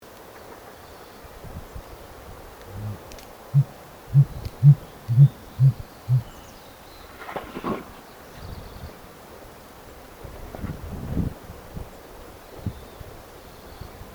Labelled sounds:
Sooty Grouse (Dendragapus fuliginosus)
- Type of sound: call
- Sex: female, male
- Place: Mount Tallac Trail, El Dorado County, California, United States
- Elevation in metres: 2100
- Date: 2017-06-30 17:30
- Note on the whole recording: Listen with headphones to get full effect. Different cut of same individual as XC378258. About 10' away in a manzanita thicket. This recording is while it was displaying for about 5 minutes to a nearby female with 4 chicks that I inadvertently flushed while trying to get closer to the male. Female cluck can be heard in background at the very beginning of the recording. Amplified and low pass filter with Audacity